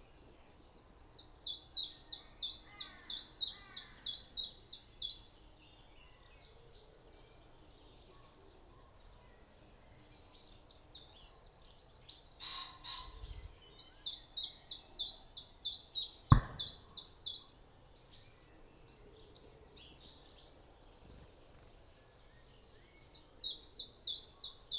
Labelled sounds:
Common Chiffchaff (Phylloscopus collybita)
- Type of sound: song